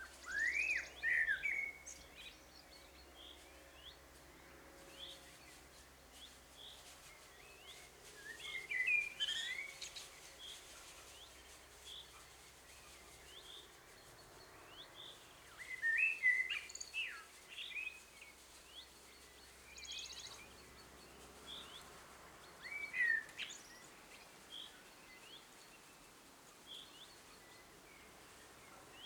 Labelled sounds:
Common Blackbird (Turdus merula)
- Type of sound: song